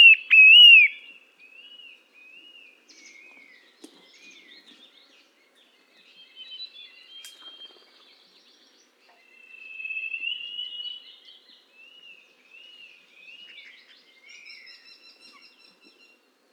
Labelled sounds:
Chinese Babax (Pterorhinus lanceolatus)
- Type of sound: call